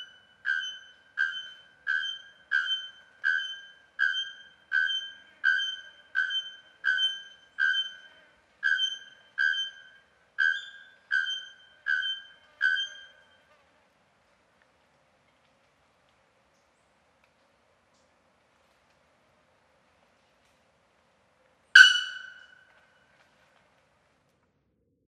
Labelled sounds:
Bare-throated Bellbird (Procnias nudicollis)
- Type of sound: song